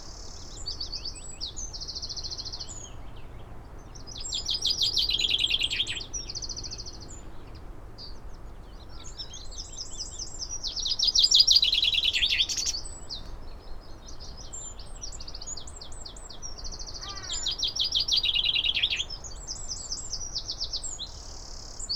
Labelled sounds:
Common Chaffinch (Fringilla coelebs)